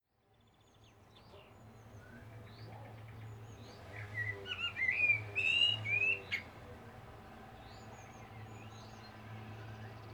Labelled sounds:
Common Blackbird (Turdus merula)
- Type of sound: song
- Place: Hochdorf / Enz, Baden-Württemberg, Germany
- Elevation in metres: 360
- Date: 2018-04-23 19:38
- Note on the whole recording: Perched on rooftop in village